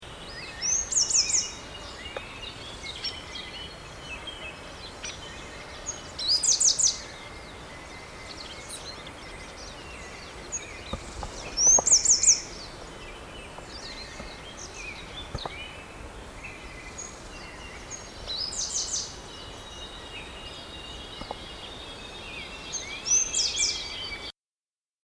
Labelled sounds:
Rufous-capped Brushfinch (Atlapetes pileatus)
- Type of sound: song
- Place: Mex DF entrance Desierto de los Leones, Mexico
- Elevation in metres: 2800
- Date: 2011-06-10